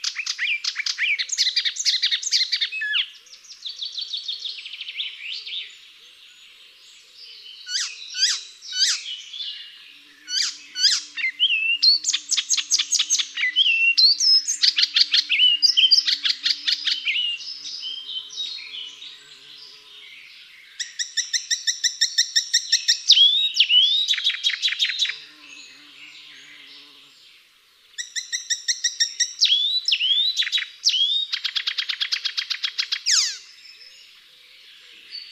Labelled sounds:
Icterine Warbler (Hippolais icterina)
- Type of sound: song